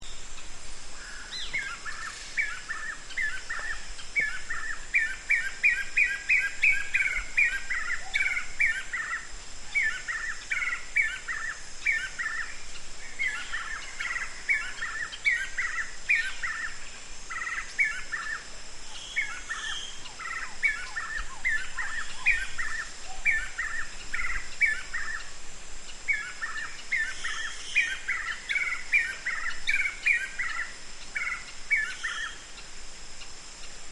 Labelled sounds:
Black-fronted Nunbird (Monasa nigrifrons)
- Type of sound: song
- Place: Manu Learning Center, Madre de Dios, Peru
- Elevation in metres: 500
- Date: 2011-07-17 14:48
- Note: Natural song from a solo bird. Recorded from the lodge grounds in a tree 25m away in a treetop with a clear line of sight